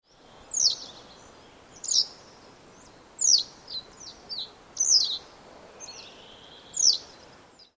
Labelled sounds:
Western Yellow Wagtail (Motacilla flava)
- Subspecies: thunbergi
- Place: Hotelli Kuusamon Portti, Kajaanintie 151, 93999 Kuusamo, Finland
- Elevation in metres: 214
- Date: 2011-06-04 02:15
- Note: Same bird as XC81793